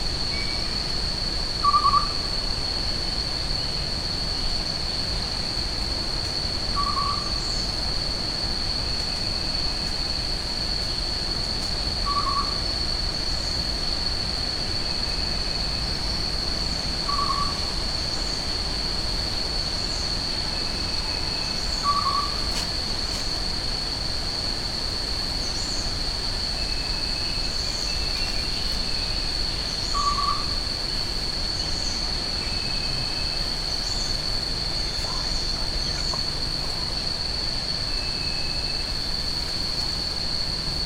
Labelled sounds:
Streak-breasted Scimitar Babbler (Pomatorhinus ruficollis)
- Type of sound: call
- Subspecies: nigrostellatus
- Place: Jianfengling Nature Reserve, Hainan Island, China
- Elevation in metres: 950
- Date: 2017-05-08 08:30
- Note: In understorey of relatively dense forest beside the walkway